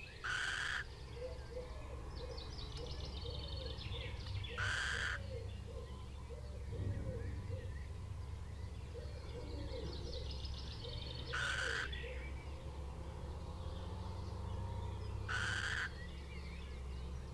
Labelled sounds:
Little Owl (Athene noctua)
- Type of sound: call